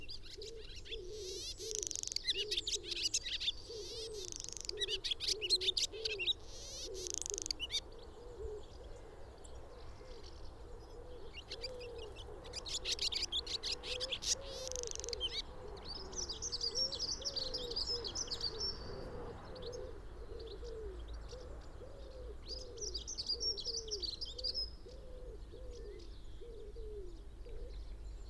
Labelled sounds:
Barn Swallow (Hirundo rustica)
- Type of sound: call, song
- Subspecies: rustica
- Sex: male
- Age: adult, juvenile
- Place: Great Britain (near Helperthorpe), North Yorkshire, England, United Kingdom
- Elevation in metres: 80
- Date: 2020-07-24 07:51
- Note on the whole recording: Swallow call ... dpa 4060s in parabolic to MixPre3 ... not edited ... background noise